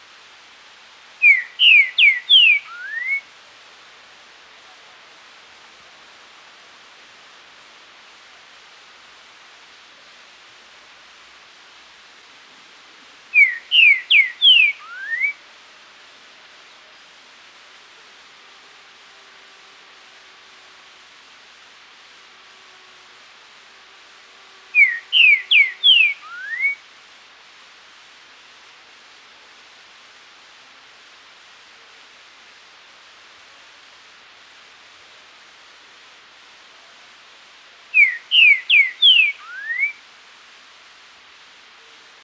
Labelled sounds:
Green-winged Saltator (Saltator similis)
- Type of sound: song